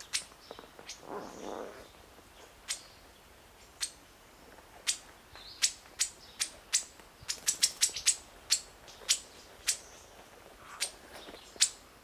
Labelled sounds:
Sao Tome Weaver (Ploceus sanctithomae)